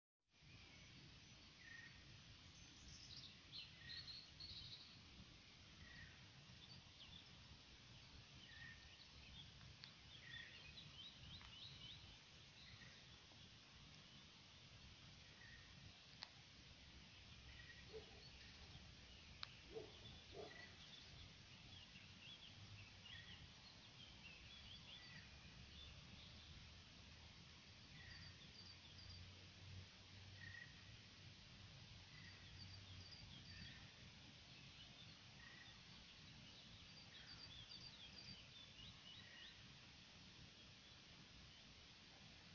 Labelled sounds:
Eurasian Jay (Garrulus glandarius)
- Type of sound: call
- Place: Valdagno (near Massignani), Provincia di Vicenza, Veneto, Italy
- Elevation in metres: 350
- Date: 2020-03-09 09:30